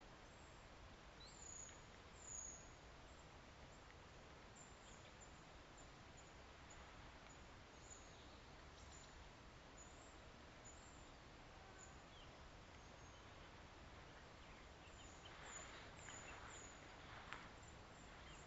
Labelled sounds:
Eurasian Treecreeper (Certhia familiaris)
- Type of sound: call
- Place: Urzhumskoye lesnichestvo, Zvenigovsky District, Mari El Republic, Russian Federation
- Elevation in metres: 70
- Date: 2013-08-13 09:00